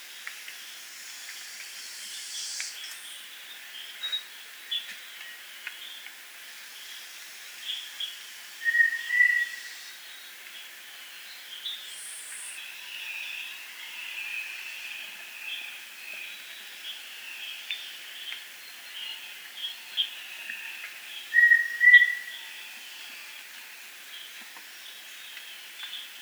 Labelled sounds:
Rufous-breasted Antthrush (Formicarius rufipectus)
- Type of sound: song